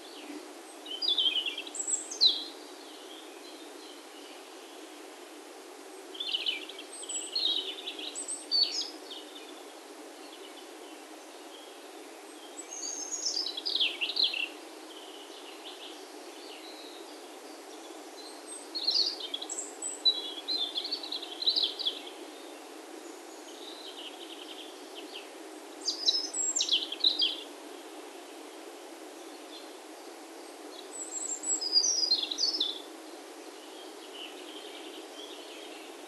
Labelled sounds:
European Robin (Erithacus rubecula)
- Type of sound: song